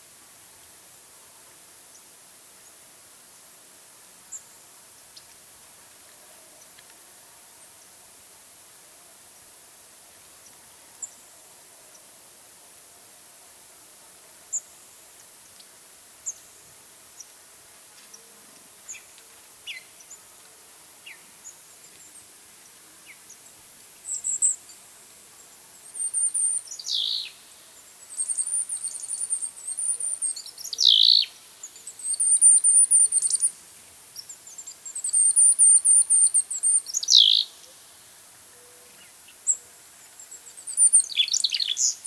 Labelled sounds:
Mexican Chickadee (Poecile sclateri)
- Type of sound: song